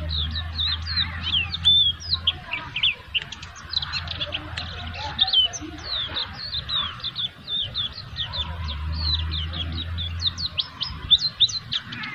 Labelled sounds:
Pale White-eye (Zosterops flavilateralis)